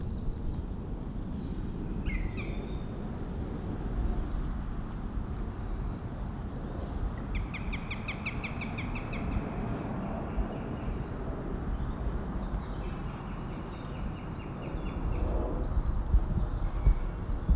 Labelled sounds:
Northern Goshawk (Accipiter gentilis)
- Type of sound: call
- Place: Penhow, Newport, Wales, United Kingdom
- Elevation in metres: 150
- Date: 2023-03-12 03:00